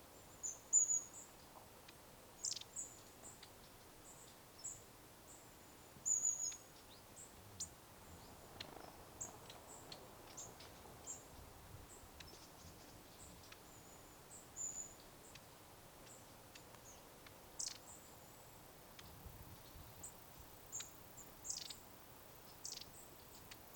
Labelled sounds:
Long-tailed Tit (Aegithalos caudatus)